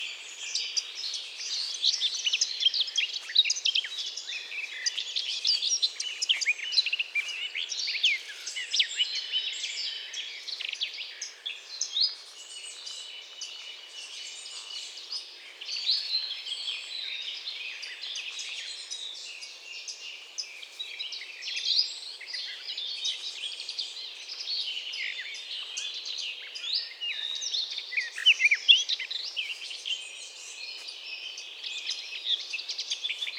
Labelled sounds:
Common Chiffchaff (Phylloscopus collybita)
- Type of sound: "tuk" call, call
- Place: Ville-d'Avray, Hauts-de-Seine, Île-de-France, France
- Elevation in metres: 130
- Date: 2020-04-22 07:00